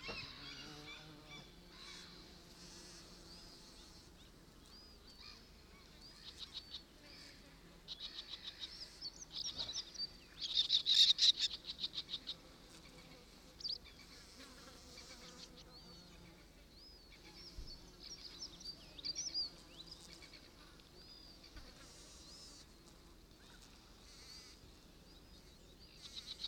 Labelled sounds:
Arctic Tern (Sterna paradisaea)